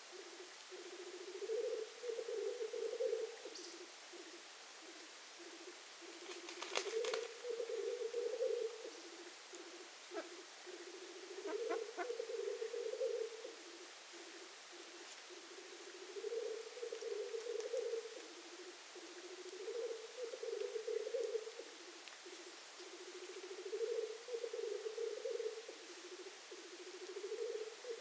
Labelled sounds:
Black Grouse (Lyrurus tetrix)